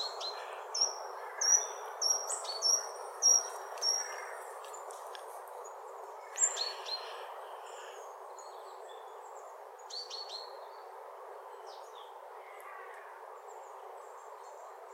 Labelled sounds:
Short-toed Treecreeper (Certhia brachydactyla)
- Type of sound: call